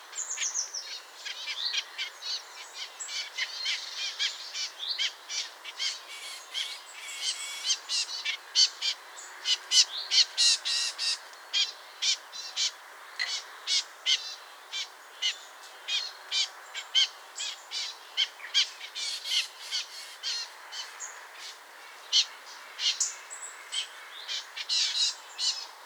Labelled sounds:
Eurasian Reed Warbler (Acrocephalus scirpaceus)
- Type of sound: begging call, call
- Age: juvenile
- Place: Les Bréviaires, Yvelines, Île-de-France, France
- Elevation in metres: 170
- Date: 2019-08-03 06:30